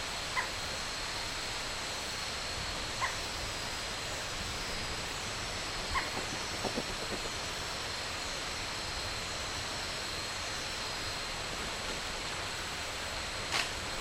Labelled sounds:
Pompadour Cotinga (Xipholena punicea)